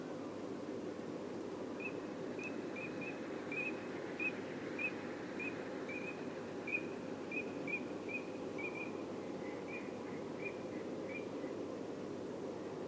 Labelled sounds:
Eurasian Teal (Anas crecca)
- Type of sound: flight call, nocturnal flight call
- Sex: male
- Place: Goeree-Overflakkee (near Ooltgensplaat), Goeree-Overflakkee, Zuid-Holland, Netherlands
- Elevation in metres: 0
- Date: 2021-02-27 03:22